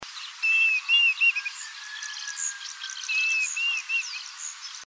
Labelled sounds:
Diederik Cuckoo (Chrysococcyx caprius)
- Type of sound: song
- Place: Dona Alice - Costa do Sol, Maputo, Mozambique
- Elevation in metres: 10
- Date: 2018-11-25 05:30